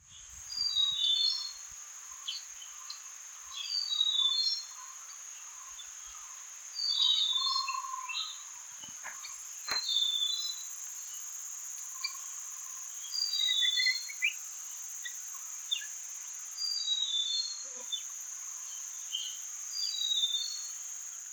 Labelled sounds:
Yellow-bellied Warbler (Abroscopus superciliaris)
- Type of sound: song
- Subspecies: superciliaris
- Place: Phahom slope forest, Vientiane Province, Laos
- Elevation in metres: 900
- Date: 2022-05-02 11:30